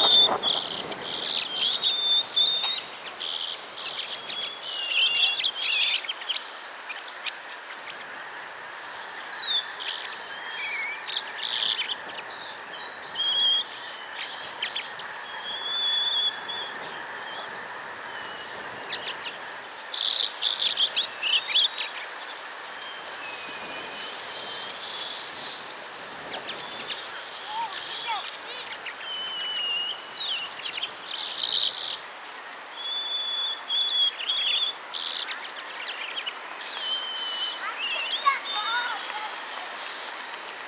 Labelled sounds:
Harris's Sparrow (Zonotrichia querula)